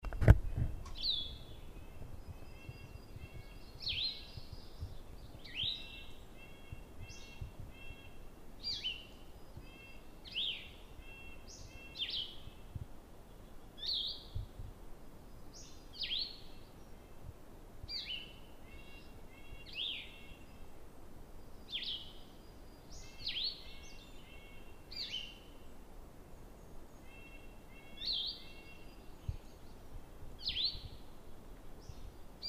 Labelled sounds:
Cassin's Vireo (Vireo cassinii)
- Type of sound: song
- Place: Brown's Revine, Butte County, California, United States
- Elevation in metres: 1200
- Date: 2010-05-30 09:05
- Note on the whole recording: Habitat: mixed conifer, fir dominated forest in the Northern Sierra Nevada mountains of California